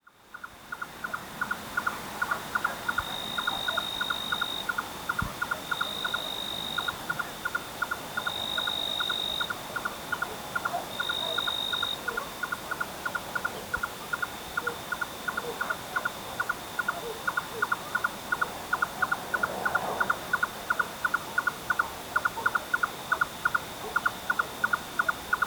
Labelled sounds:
Red-necked Nightjar (Caprimulgus ruficollis)
- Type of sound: song
- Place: Torre D'Aires, Luz de Tavira, Tavira, Faro District, Portugal
- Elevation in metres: 0
- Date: 2022-06-09 21:29